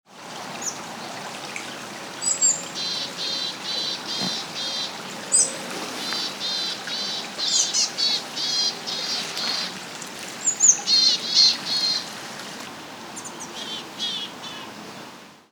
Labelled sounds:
Grey-headed Chickadee (Poecile cinctus)
- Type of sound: call
- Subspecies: lapp
- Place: Aptasvaara, Sweden
- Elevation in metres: 420
- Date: 2023-07-18 06:01